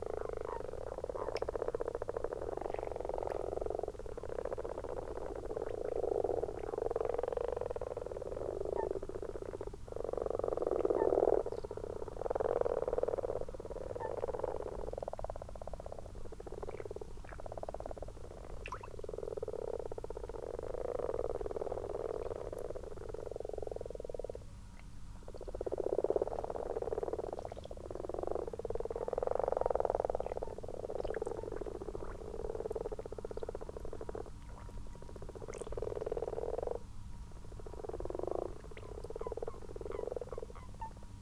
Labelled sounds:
Common Frog (Rana temporaria)
- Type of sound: advertisement call